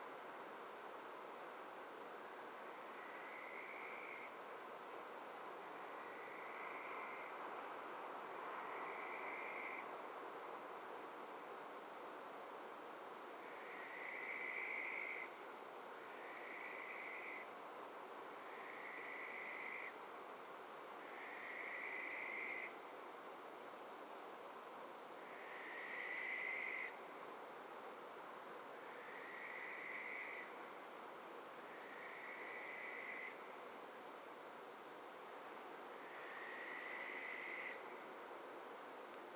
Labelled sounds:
Western Barn Owl (Tyto alba)
- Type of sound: call, flight call, nocturnal flight call, single calls
- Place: Saint-Pierre-Quiberon, Morbihan, Bretagne, France
- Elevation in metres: 10
- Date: 2020-04-08 01:02
- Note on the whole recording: Barn Owls are very active here in this time of the year. This sequence is uncut and 5 minutes before 3 individuals were calling further